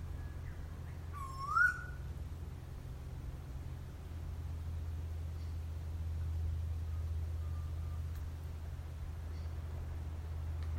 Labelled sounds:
Pacific Koel (Eudynamys orientalis)
- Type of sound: call